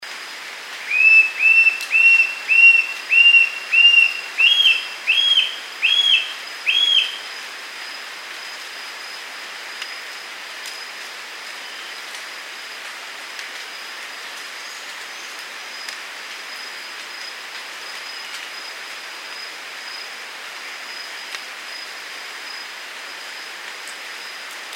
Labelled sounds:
Coppery-chested Jacamar (Galbula pastazae)
- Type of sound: call
- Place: Cascada de San Rafael, Napo, Ecuador
- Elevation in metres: 1280
- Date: 2007-04-23 08:44